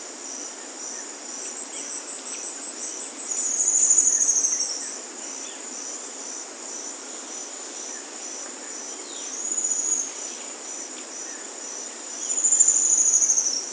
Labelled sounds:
Rufous-backed Stipplethroat (Epinecrophylla haematonota)
- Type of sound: song